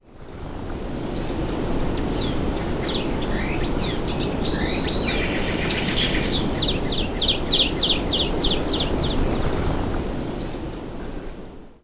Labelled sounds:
Kentucky Warbler (Geothlypis formosa)
- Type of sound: song
- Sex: male
- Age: adult
- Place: Atascadero, Cerro Alto Campground, San Luis Obispo County, California, United States
- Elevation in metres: 300
- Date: 2020-05-29 16:43
- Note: This song taken from XC563585 (see time index for this recording). I reduced the volume of the typical song portion so that I could increase the volume of the complex song without the regular song distorting. Mixed Oak riparian habitat. Rare for California, this bird was singing from varied heights (up in the canopy, on branch close to tree about 3 meters from ground, and from the ground while foraging in deep cover). He stay out of sight until a fellow birder played a recording to draw him in. All of these recordings are of the same bird. (Sennheiser ME62 omni mic, 24 inch Roché parabola, Marantz PMD 661)